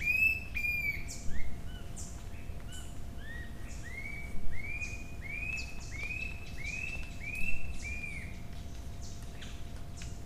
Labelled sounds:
Grey-hooded Attila (Attila rufus)
- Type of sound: song